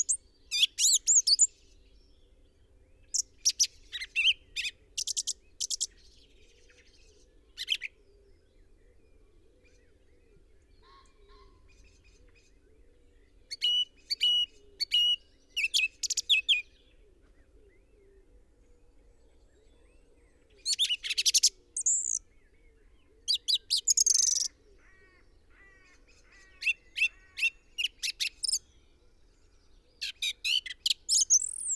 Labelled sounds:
Song Thrush (Turdus philomelos)
- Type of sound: song